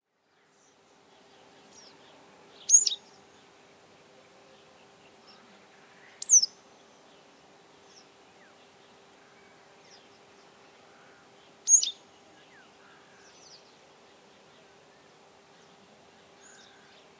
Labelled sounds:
Western Yellow Wagtail (Motacilla flava)
- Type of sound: call
- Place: Gmina Goniądz (near Wroceń), Powiat moniecki, Podlaskie, Poland
- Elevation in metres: 120
- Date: 2021-07-16 05:19